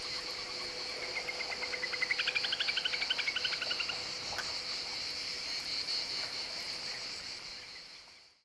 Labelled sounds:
Little Grebe (Tachybaptus ruficollis)
- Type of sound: call
- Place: Arrondissement d'Arles (near Arles), Bouches-du-Rhône, Provence-Alpes-Côte d'Azur, France
- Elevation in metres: 0
- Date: 2021-08-05 15:00